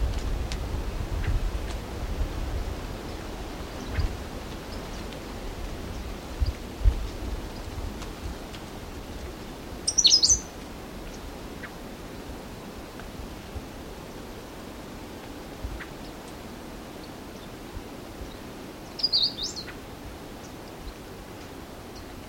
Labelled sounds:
Timor Leaf Warbler (Phylloscopus presbytes)
- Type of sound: call, song
- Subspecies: presbytes
- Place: Timor Barat, Gunung Mutis, Indonesia
- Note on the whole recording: Previously published on AVoCet as AV5423. Certainty: 100%. ID determined by: not specifically indicated; recordist normally sees birds recorded and indicates if any question. GPS: GoogleEarth. Recorded April 21-22, 1999